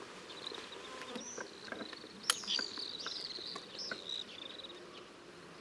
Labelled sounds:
Pacific Swift (Apus pacificus)
- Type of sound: call
- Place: Dongyin Vegetable Garden, Taiwan
- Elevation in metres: 20
- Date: 2021-04-17 11:00